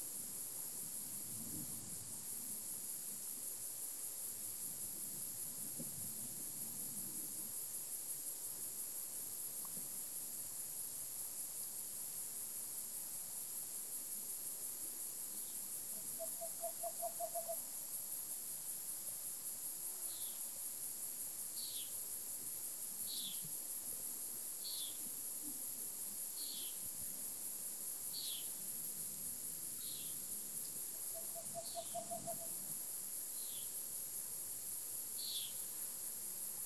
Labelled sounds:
Western Screech Owl (Megascops kennicottii)
- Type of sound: call